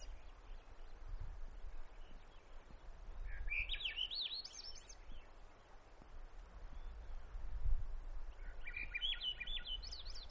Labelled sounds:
Swainson's Thrush (Catharus ustulatus)
- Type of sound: song